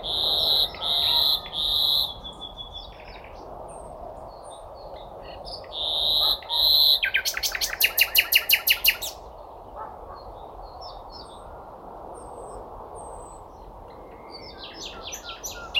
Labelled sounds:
Common Nightingale (Luscinia megarhynchos)
- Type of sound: song